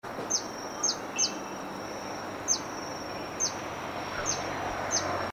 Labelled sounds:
Yellow-bellied Fantail (Chelidorhynx hypoxanthus)
- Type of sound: call
- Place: Tingtibi, Zhemgang, Bhutan
- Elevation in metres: 550
- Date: 2012-11-06 09:30
- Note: Single bird in understory cover next to the road